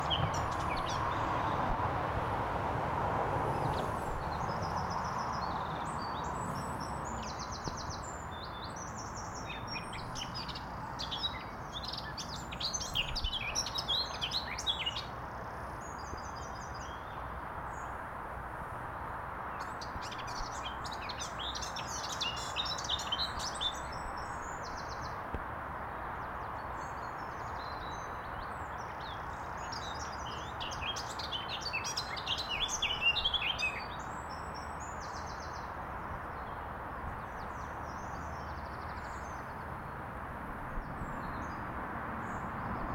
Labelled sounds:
Eurasian Blackcap (Sylvia atricapilla)
- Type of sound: song
- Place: Cork, County Cork, Ireland
- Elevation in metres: 0
- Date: 2017-04-18 12:30